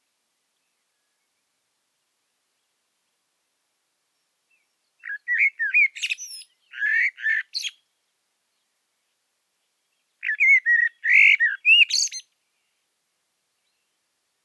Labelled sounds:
Common Blackbird (Turdus merula)
- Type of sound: song